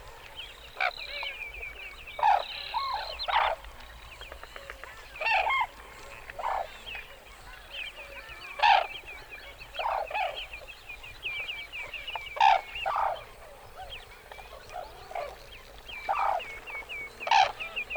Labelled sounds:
Sarus Crane (Antigone antigone)
- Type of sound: call